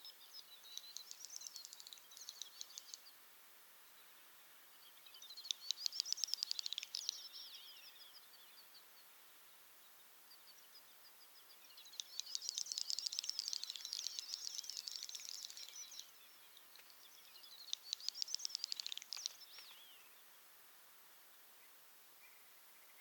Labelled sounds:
Great Snipe (Gallinago media)
- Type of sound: song